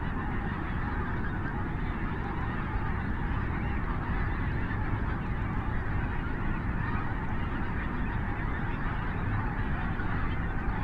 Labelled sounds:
Pink-footed Goose (Anser brachyrhynchus)